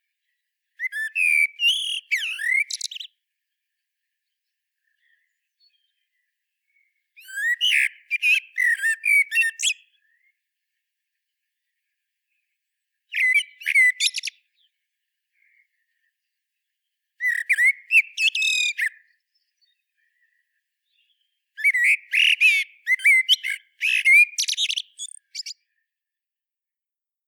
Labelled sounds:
Common Blackbird (Turdus merula)
- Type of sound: song